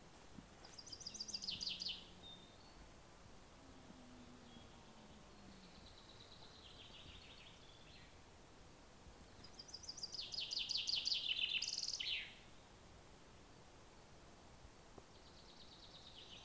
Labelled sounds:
Common Chaffinch (Fringilla coelebs)
- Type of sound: song
- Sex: male
- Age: adult
- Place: Arrondissement de Grenoble (near Corrençon-en-Vercors), Isere, Auvergne-Rhône-Alpes, France
- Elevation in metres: 1700
- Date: 2023-06-15 09:07